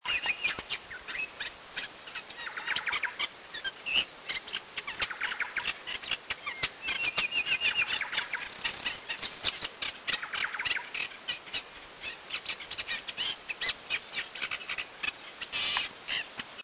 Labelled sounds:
African Reed Warbler (Acrocephalus baeticatus)
- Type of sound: song
- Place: Gashora, S. Rwanda, Rwanda
- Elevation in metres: 1330
- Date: 2010-07-10 11:00